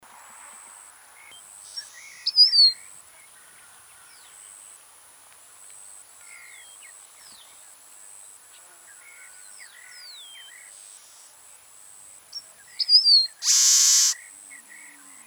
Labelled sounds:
Red-breasted Blackbird (Leistes militaris)
- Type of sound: song
- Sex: male
- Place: Reserva Patevaca, Finca Pastora, Arauca, Colombia
- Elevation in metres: 130
- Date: 2022-11-06 15:28